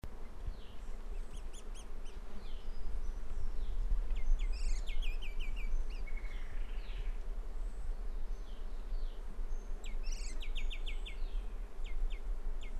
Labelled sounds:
White-winged Becard (Pachyramphus polychopterus)
- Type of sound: song
- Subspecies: tristis
- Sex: male
- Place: Finca Ramírez, vereda Ayacucho, San Cayetano, Norte de Santander, Colombia
- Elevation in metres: 550
- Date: 2009-12-20 05:30
- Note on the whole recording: Male jumping between branches at 5-6 m height in a bush. BSA 796